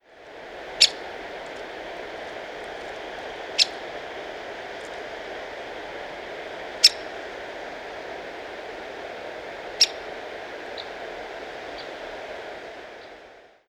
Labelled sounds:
Great Spotted Woodpecker (Dendrocopos major)
- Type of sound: call
- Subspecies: parroti
- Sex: female
- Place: Asco, Haute-Corse, Corse, France
- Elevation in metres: 1400
- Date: 2014-09-15 14:50
- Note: probably different bird than in XC246001